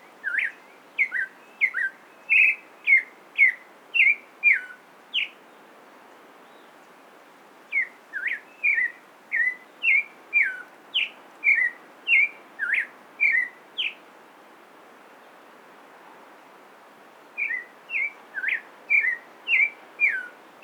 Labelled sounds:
Clay-colored Thrush (Turdus grayi)
- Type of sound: song